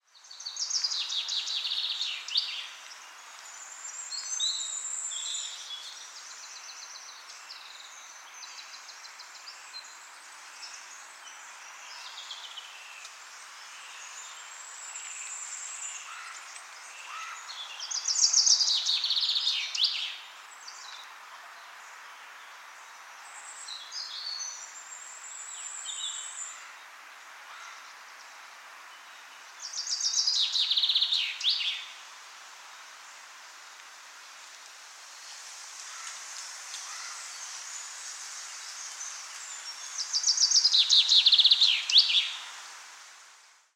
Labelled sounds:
Common Chaffinch (Fringilla coelebs)
- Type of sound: song
- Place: Estuário do Âncora, Caminha, Viana do Castelo, Portugal
- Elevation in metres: 0
- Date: 2024-04-06 12:41